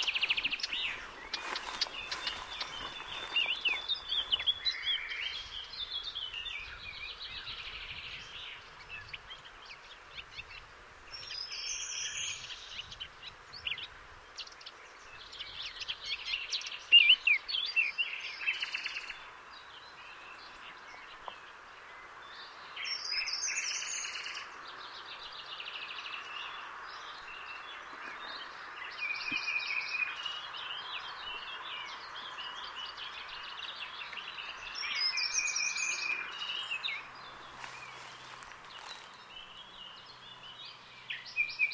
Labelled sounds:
Short-toed Treecreeper (Certhia brachydactyla)
- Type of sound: song